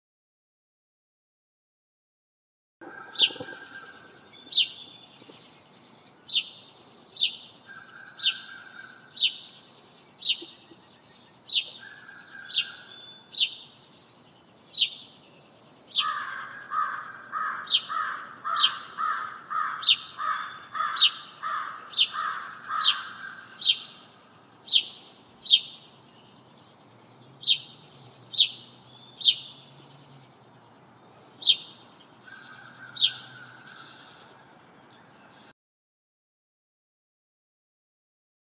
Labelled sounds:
House Sparrow (Passer domesticus)
- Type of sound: song
- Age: adult
- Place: Kiantone (near Jamestown), Chautauqua County, New York, United States
- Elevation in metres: 440
- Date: 2020-05-22 06:00
- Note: Normalized to -3db. High Pass filter at 250hz & Noise Reduction. Background Species: American Crow